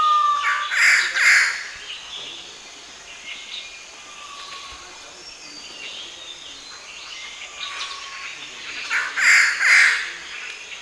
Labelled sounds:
Sickle-billed Vanga (Falculea palliata)